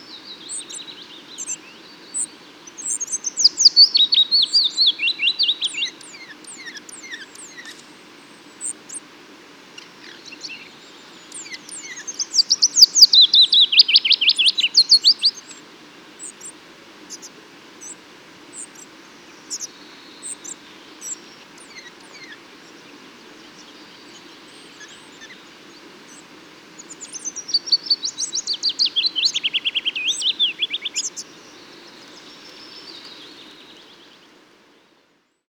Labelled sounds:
Spotted Flycatcher (Muscicapa striata)
- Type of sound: song